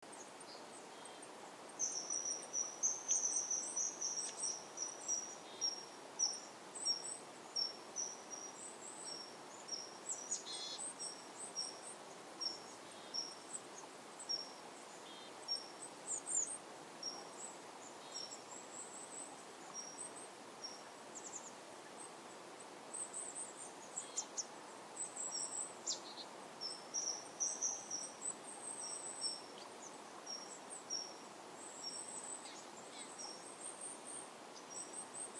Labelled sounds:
Common Kingfisher (Alcedo atthis)
- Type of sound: flight call
- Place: Bobingen / Schwettinger -in Bayern, Germany
- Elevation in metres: 516
- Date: 2018-11-09 15:30